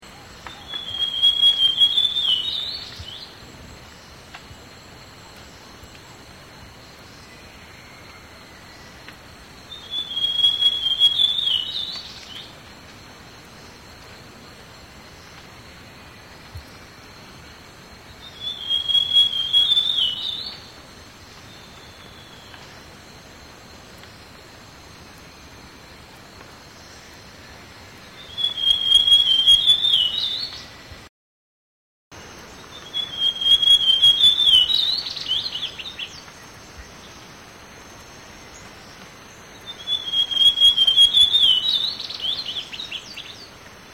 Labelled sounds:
Amazonian Grosbeak (Cyanoloxia rothschildii)
- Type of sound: song
- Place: Serranía Cuchilla, Pilón Lajas Biosphere Reserve, Beni, Bolivia
- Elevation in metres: 500
- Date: 1998-10-16 8:53
- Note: The last two songs (after 30 seconds) were recorded after playback. At 700 m